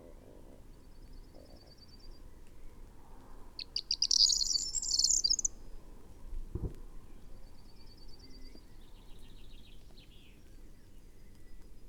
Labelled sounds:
Corn Bunting (Emberiza calandra)
- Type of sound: song